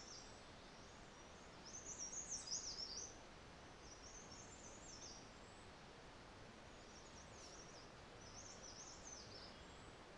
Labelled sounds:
Kloss's Leaf Warbler (Phylloscopus ogilviegranti)
- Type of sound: song